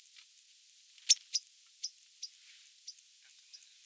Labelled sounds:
Northern Waterthrush (Parkesia noveboracensis)
- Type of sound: alarm call, call, flight call
- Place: Topolobampo, Ahome, Sinaloa, Mexico
- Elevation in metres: 40
- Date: 2019-10-08 08:30
- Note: Moto G5 Plus con App Recforge ll